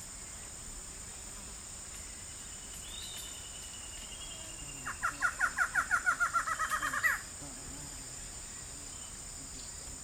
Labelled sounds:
Barred Antshrike (Thamnophilus doliatus)
- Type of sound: song